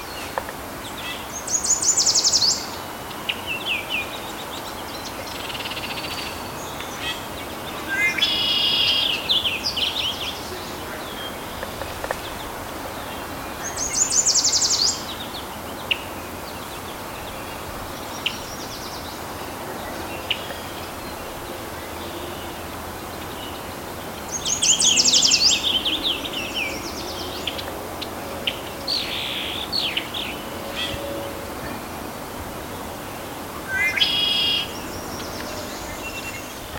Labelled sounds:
Blue Grosbeak (Passerina caerulea)
- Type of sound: song